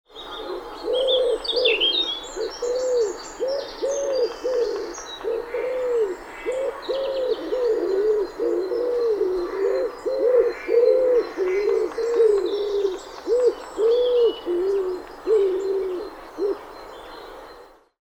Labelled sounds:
Common Wood Pigeon (Columba palumbus)
- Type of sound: song
- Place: Fishers Green, Lea Valley Park, United Kingdom
- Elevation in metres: 20
- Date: 2013-04-06 07:40